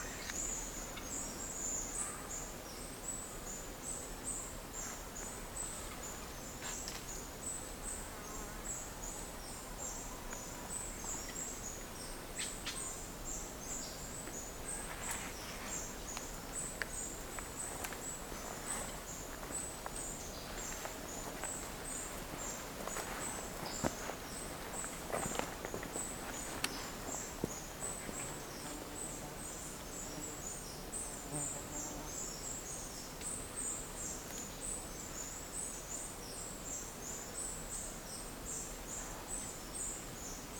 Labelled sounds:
Stripe-throated Hermit (Phaethornis striigularis)
- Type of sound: lekking
- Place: Tikal National Park, Peten, Guatemala
- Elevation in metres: 300
- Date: 2016-12-18 15:00